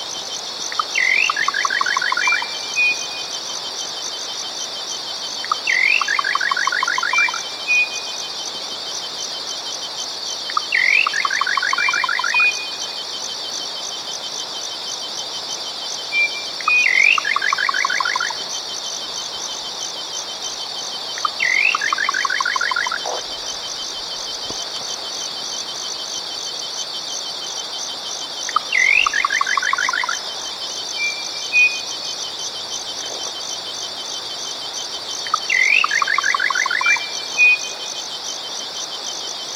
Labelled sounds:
Little Nightjar (Setopagis parvula)
- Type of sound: song